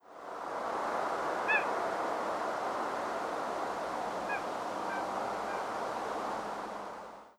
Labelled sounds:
Eurasian Coot (Fulica atra)
- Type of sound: nocturnal flight call
- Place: Tartu, Tartu City, Tartu maakond, Estonia
- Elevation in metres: 70
- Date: 2022-04-12 03:30